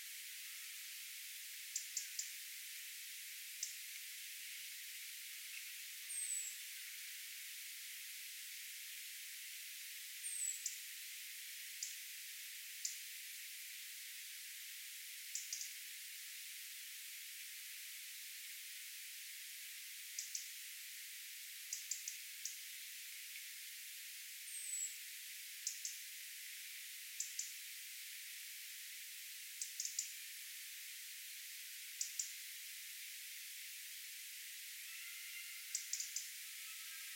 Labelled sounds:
European Robin (Erithacus rubecula)